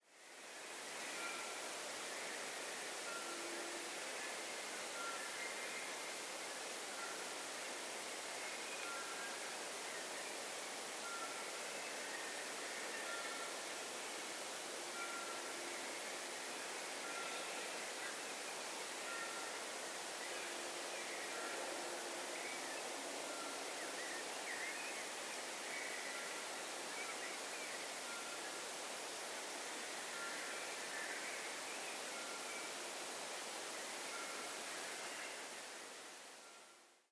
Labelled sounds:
Eurasian Pygmy Owl (Glaucidium passerinum)
- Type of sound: song
- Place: Sipoonkorpi, Sipoo, Uusimaa, Finland
- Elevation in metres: 40
- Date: 2022-03-22 05:30
- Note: Whistling a little bit too far